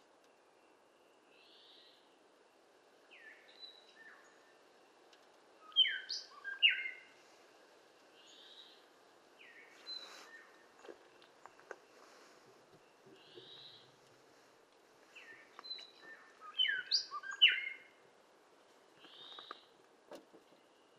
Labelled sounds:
Blue Mockingbird (Melanotis caerulescens)